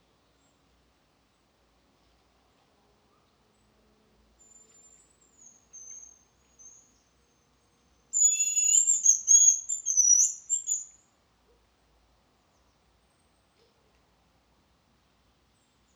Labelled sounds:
Hazel Grouse (Tetrastes bonasia)